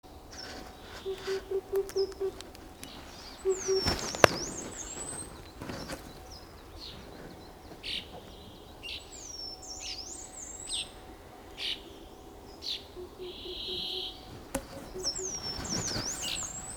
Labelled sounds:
Oriental Cuckoo (Cuculus optatus)
- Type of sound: song
- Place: Noyabrsk, Gorod Noyabr'sk, Yamalo-Nenetskiy, Russian Federation
- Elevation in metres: 100
- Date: 2018-06-12 06:00